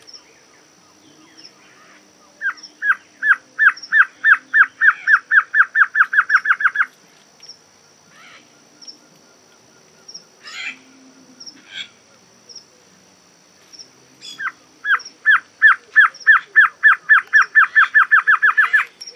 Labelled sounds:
Glossy Antshrike (Sakesphorus luctuosus)
- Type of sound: song